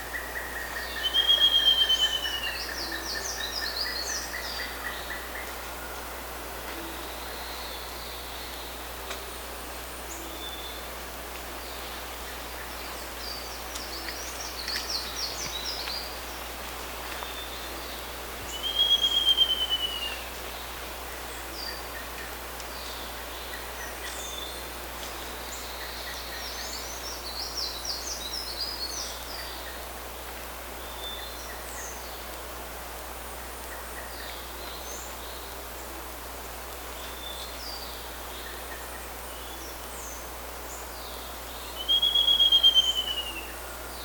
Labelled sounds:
Slaty-crowned Antpitta (Grallaricula nana)
- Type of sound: song
- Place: Reserva La Montaña, Alto Quindío, Salento, Quindío, Colombia
- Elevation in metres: 2800
- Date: 2008-08-01 06:00
- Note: OHM035A 2238. Third part of XC130779